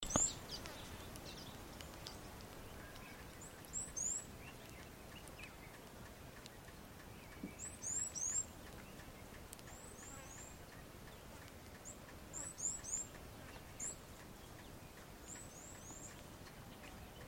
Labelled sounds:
Blue Waxbill (Uraeginthus angolensis)
- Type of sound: call, duet, song
- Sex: female, male
- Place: Palabana, Chongwe District, Zambia
- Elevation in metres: 1200
- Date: 2014-11-11 12:30